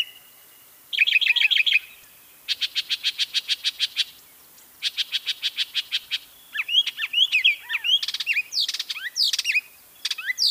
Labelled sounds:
Northern Mockingbird (Mimus polyglottos)